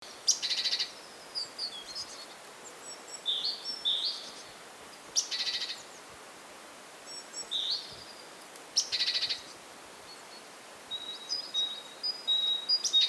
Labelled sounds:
Great Tit (Parus major)
- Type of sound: alarm call, call, song
- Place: Ruotila, Kouvola, Kymenlaakso, Finland
- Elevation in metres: 40
- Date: 2016-03-26 06:56